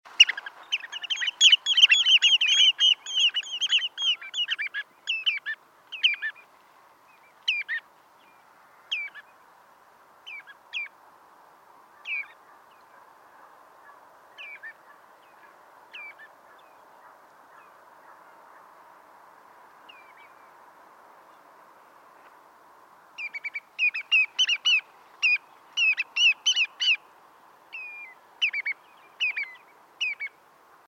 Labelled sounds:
Common Redshank (Tringa totanus)
- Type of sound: flight call
- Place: La Tancada, Delta de l'Ebre, Catalunya, Spain
- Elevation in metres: 0
- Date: 2019-03-08 12:00